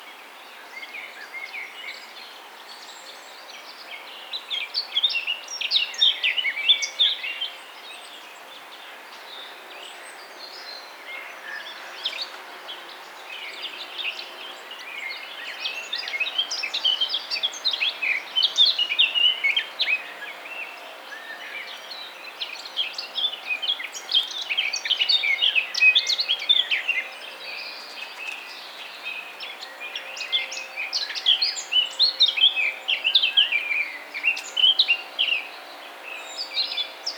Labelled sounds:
Eurasian Blackcap (Sylvia atricapilla)
- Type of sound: song
- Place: Gemeinde Schlins (near Schlins), Feldkirch, Vorarlberg, Austria
- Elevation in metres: 550
- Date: 2021-04-11 19:30
- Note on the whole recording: from recording in our beautiful natural garden at the edge of woodland, ZOOM H4n Pro + NTG1 on a tripode next to an old flowering fruit tree ("Mirabellenbaum"), on a beautiful spring day, in the afternoon a bit windy, from time to time watching the birds from our balcony